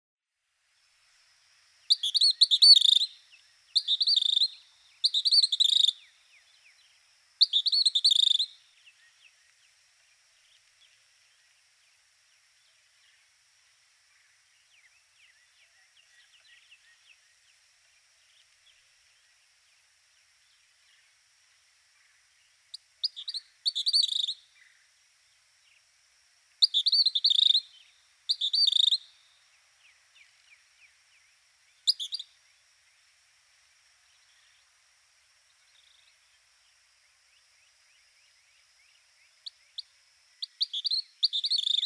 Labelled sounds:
Grey Kingbird (Tyrannus dominicensis)
- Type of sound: song
- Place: Big Pine Key, Monroe County, Florida, United States
- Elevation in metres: 0
- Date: 2012-05-26 07:37